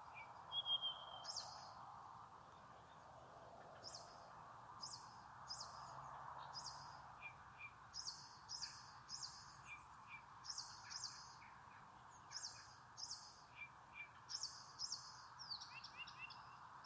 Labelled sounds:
Blyth's Reed Warbler (Acrocephalus dumetorum)
- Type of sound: song